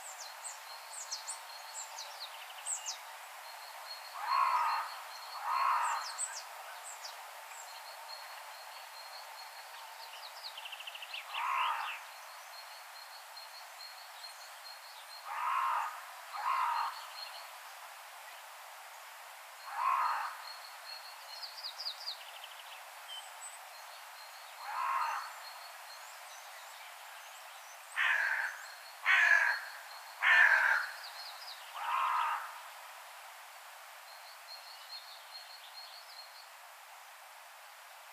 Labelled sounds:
Carrion Crow (Corvus corone)
- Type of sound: call